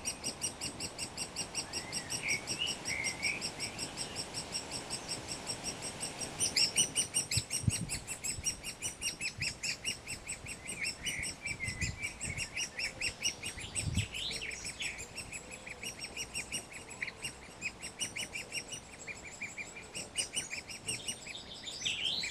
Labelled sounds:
Great Spotted Woodpecker (Dendrocopos major)